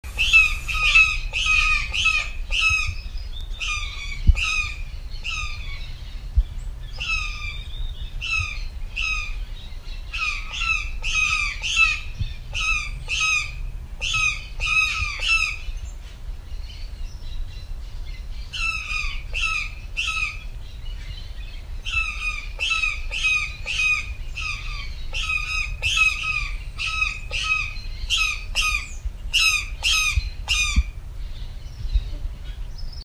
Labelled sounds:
Brown Jay (Psilorhinus morio)
- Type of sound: call
- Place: University of Georgia, Costa Rica
- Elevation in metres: 1100
- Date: 2017-09-06 11:30